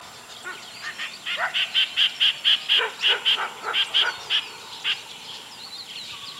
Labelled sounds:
Spotted Wren (Campylorhynchus gularis)
- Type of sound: song?
- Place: Cerro de San Juan, Nayarit, Mexico
- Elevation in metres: 1000
- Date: 2002-03-30 07:00
- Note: ID certainty 100%. (Archiv. tape 144 side A track 20 seq. A)